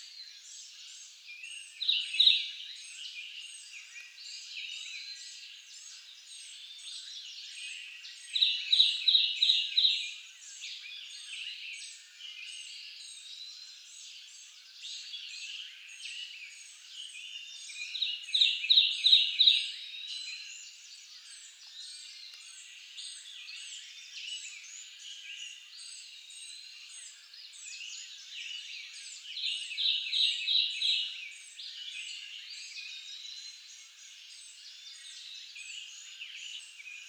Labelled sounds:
Kentucky Warbler (Geothlypis formosa)
- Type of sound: dawn song